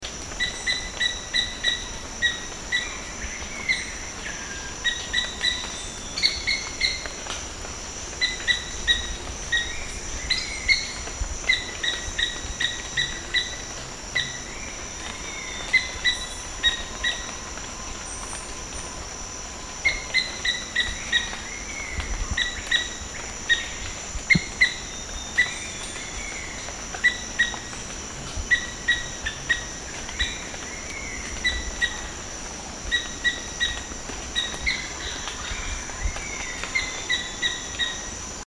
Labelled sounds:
Boat-billed Tody-Tyrant (Hemitriccus josephinae)
- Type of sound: call, song
- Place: Manaus, Amazonas, Brazil
- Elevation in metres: 120
- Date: 2022-09-10 07:00